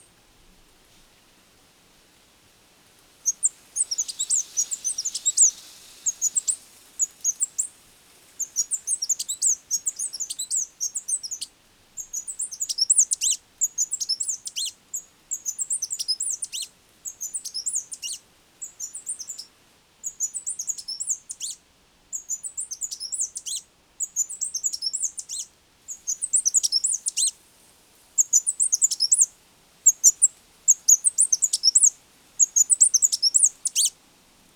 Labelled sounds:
Pearly-breasted Conebill (Conirostrum margaritae)
- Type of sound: song